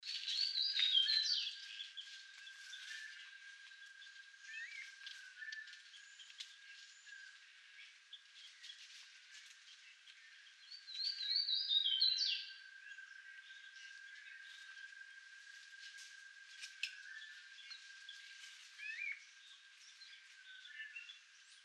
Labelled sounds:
Fan-tailed Warbler (Basileuterus lachrymosus)
- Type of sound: song
- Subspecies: lachrymosus
- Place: Paval, Chiapas, Mexico
- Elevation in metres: 800
- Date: 2015-03-28 14:11